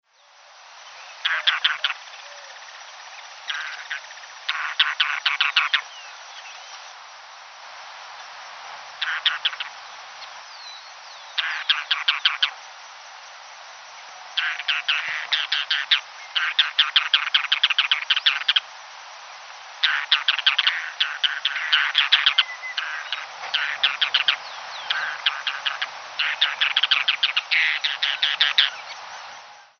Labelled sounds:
Chotoy Spinetail (Schoeniophylax phryganophilus)
- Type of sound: call
- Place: Estancia Malabrigo, Gualeguaychú, Entre Rios, -32.54, -58.46, Argentina
- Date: 2004-01-22 08:30